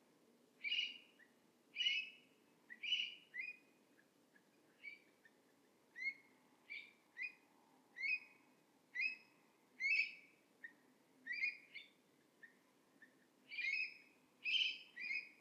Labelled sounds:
Eurasian Stone-curlew (Burhinus oedicnemus)